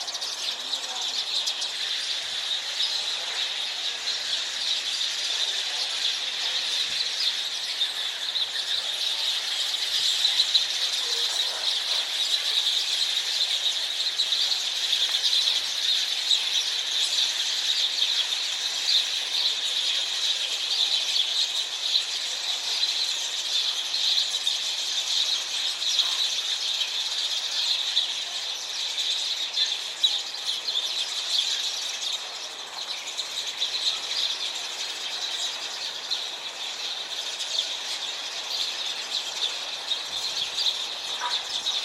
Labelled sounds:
House Sparrow (Passer domesticus)